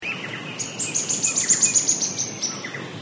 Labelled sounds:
Streaked Xenops (Xenops rutilans)
- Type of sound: song
- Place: Old rd Cochabamba - V. Tunari, Camp 4; Carrasco NP, Cochabamba 1000 -, Bolivia
- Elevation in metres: 1500
- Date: 1996-08-31 6:48